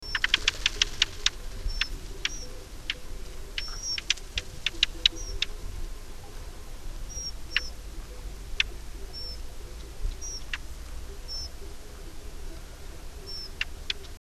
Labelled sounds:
Ring Ouzel (Turdus torquatus)
- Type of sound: call
- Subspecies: alpestris
- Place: Pyrénées National Park (near Estaing), Hautes-Pyrénées, Midi-Pyrénées, France
- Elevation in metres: 1900
- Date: 2006-07-28 08:30